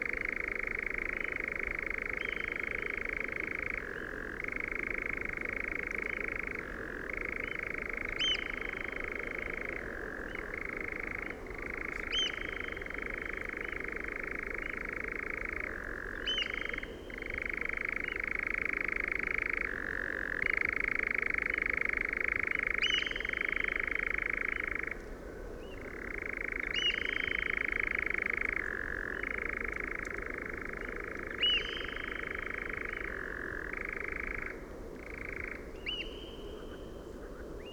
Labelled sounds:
European Nightjar (Caprimulgus europaeus)
- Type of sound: song